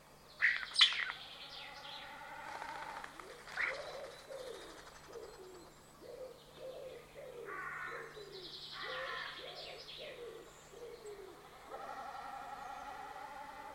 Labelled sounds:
Common Starling (Sturnus vulgaris)
- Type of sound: song